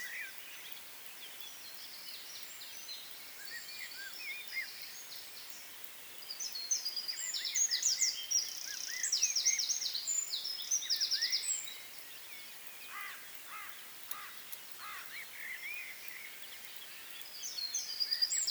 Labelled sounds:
Eurasian Wren (Troglodytes troglodytes)
- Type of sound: song